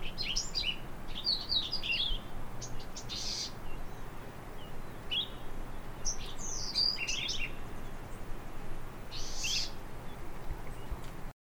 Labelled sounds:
Bewick's Wren (Thryomanes bewickii)